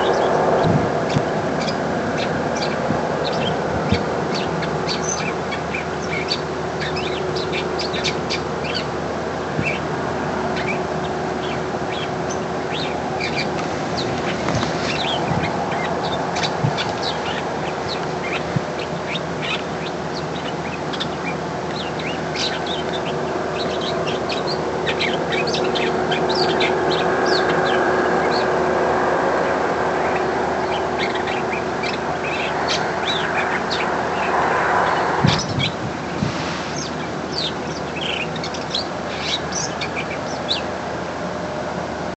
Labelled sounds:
Isabelline Shrike (Lanius isabellinus)
- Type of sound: song